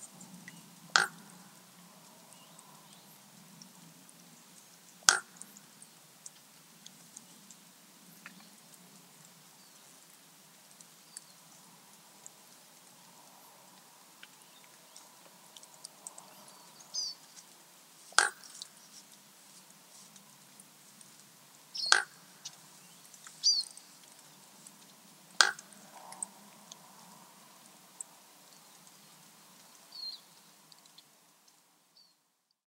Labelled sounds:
Northern Raven (Corvus corax)
- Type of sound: call